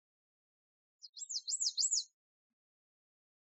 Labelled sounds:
American Redstart (Setophaga ruticilla)
- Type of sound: song
- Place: Cold Lake, Alberta, Canada
- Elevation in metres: 550
- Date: 2013-06-04 07:53